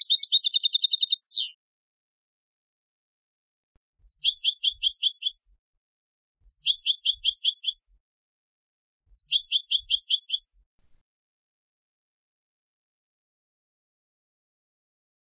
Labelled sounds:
European Goldfinch (Carduelis carduelis)
- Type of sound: song